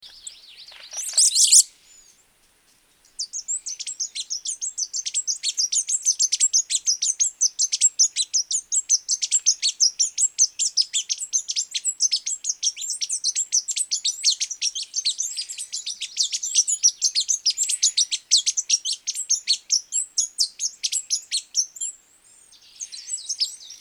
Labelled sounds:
Plushcap (Catamblyrhynchus diadema)
- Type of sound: call, song
- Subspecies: diadema
- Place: Acanama, Loja, Ecuador
- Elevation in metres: 3000
- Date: 2013-02-02 11:10
- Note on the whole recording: calls and song from a pair of birds moving with a small mixed species flock in bamboo dominated temperate forest, in response to playback